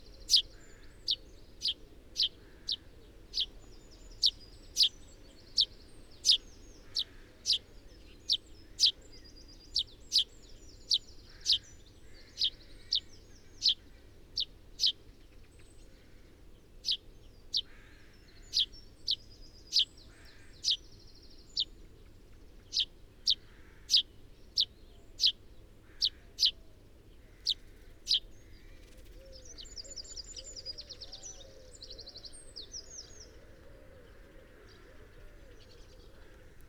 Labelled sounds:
Eurasian Tree Sparrow (Passer montanus)
- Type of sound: call
- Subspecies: montanus
- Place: Ryedale District (near Helperthorpe), North Yorkshire, England, United Kingdom
- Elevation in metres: 80
- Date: 2020-07-06 06:50